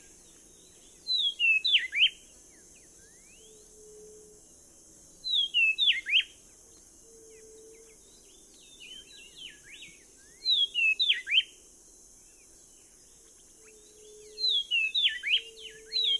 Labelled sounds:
Spot-breasted Wren (Pheugopedius maculipectus)
- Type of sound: song